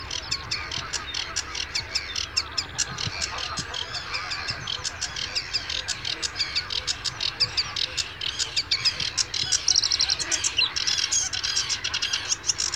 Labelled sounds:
Sedge Warbler (Acrocephalus schoenobaenus)
- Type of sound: song
- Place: NTKC - De Ronde Hoek (Haastrecht) (near Haastrecht), Vlist, South Holland, Netherlands
- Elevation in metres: 0
- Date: 2022-04-18 7:00